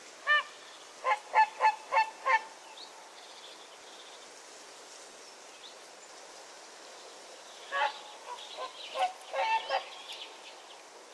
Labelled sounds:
Whooper Swan (Cygnus cygnus)
- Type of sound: call
- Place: Kobbevågen NR, Tromsø, Troms, Norway
- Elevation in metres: 0
- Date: 2014-09-13 08:00
- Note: stereo recording